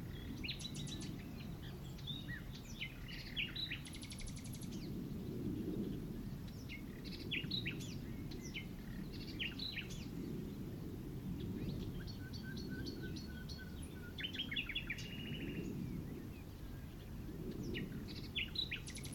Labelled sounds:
Common Nightingale (Luscinia megarhynchos)
- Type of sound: song